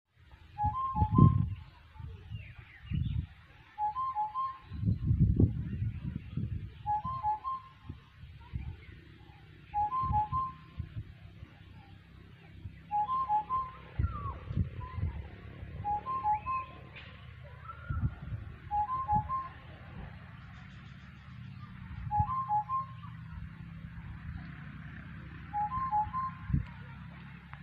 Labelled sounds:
Tropical Boubou (Laniarius major)
- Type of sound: song
- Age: adult
- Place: Loitokitok forest near the outward bound school, Kenya
- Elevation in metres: 1800
- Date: 2022-05-14 17:10
- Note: in riverine forest